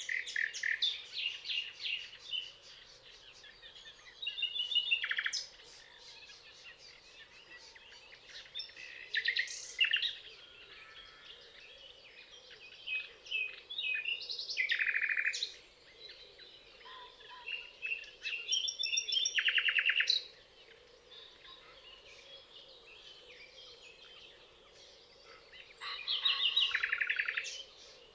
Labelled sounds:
Common Nightingale (Luscinia megarhynchos)
- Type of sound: song